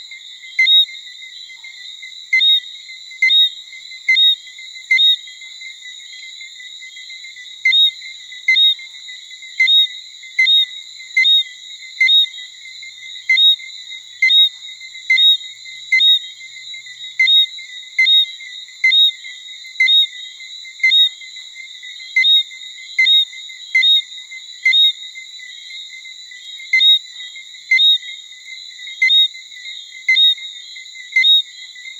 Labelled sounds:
Lesser Antillean Frog (Eleutherodactylus johnstonei)
- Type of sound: advertisement call